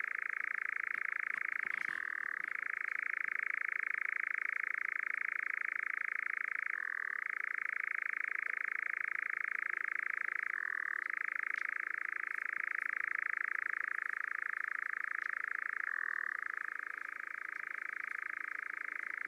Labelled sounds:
European Nightjar (Caprimulgus europaeus)
- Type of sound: song